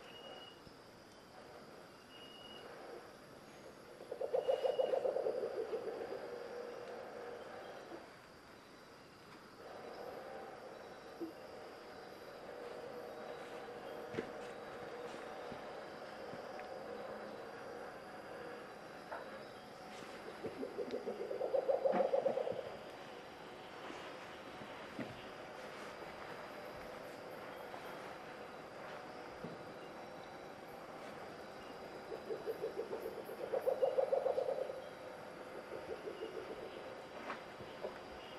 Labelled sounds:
Band-bellied Owl (Pulsatrix melanota)
- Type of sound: song